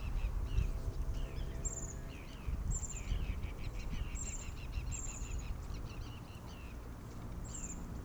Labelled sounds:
Forster's Tern (Sterna forsteri)
- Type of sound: call
- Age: adult
- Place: Sobre Anillo Periférico (near Mexico City), Mexico City, Mexico
- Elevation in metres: 2200
- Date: 2023-03-26 09:30